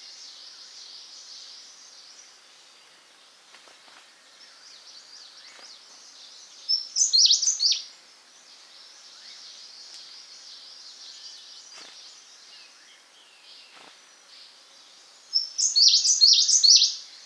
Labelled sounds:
Blyth's Leaf Warbler (Phylloscopus reguloides)
- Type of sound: song